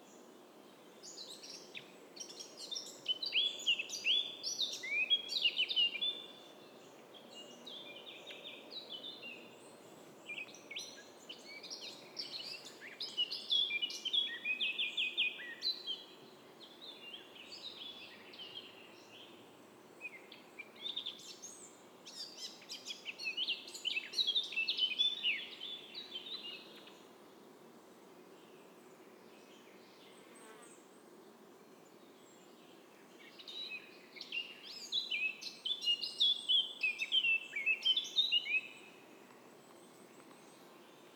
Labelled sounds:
Eurasian Blackcap (Sylvia atricapilla)